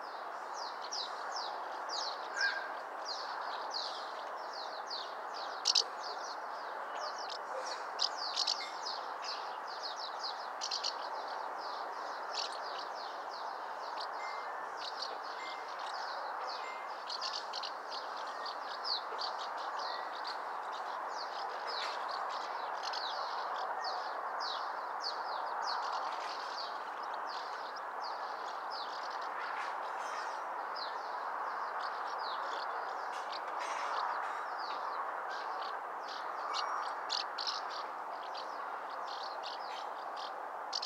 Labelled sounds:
Common House Martin (Delichon urbicum)
- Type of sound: flight call